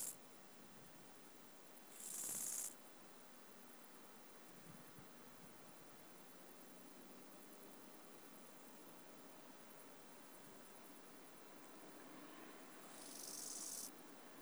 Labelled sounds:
Eisentraut's Bow-winged Grasshopper (Chorthippus eisentrauti)
- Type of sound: calling song